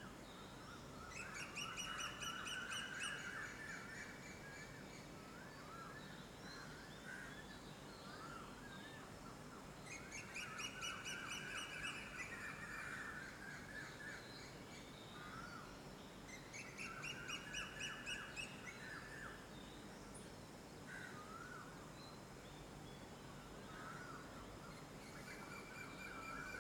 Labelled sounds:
Asian Koel (Eudynamys scolopaceus)
- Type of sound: call